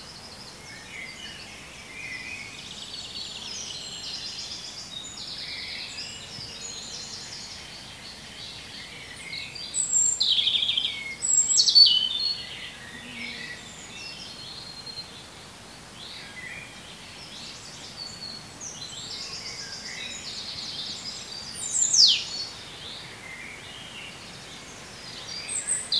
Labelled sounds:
European Robin (Erithacus rubecula)
- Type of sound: song